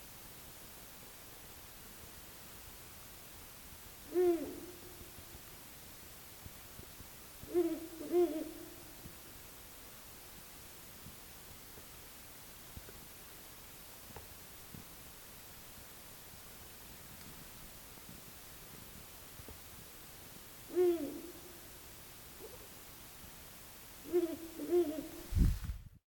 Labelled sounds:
Ural Owl (Strix uralensis)
- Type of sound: song